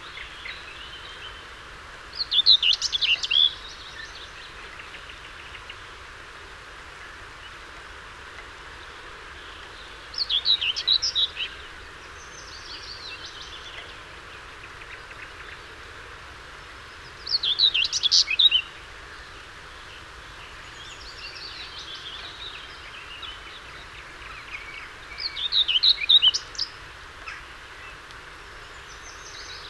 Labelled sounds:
Common Whitethroat (Curruca communis)
- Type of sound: song